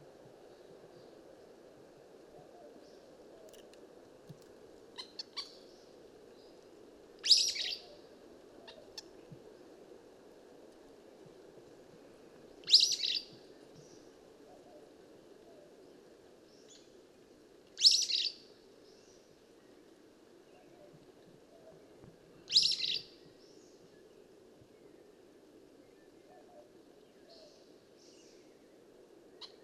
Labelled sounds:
Sulphur-bellied Flycatcher (Myiodynastes luteiventris)
- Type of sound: call